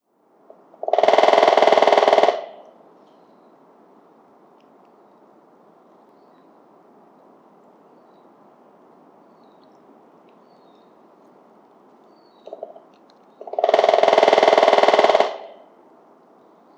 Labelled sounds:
Grey-headed Woodpecker (Picus canus)
- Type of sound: drumming
- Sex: male
- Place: Baggböle, Umeå, Västerbottens län, Sweden
- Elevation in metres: 10
- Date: 2022-04-04 15:30
- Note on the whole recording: Looped track, real time interval between series of drills around 60 s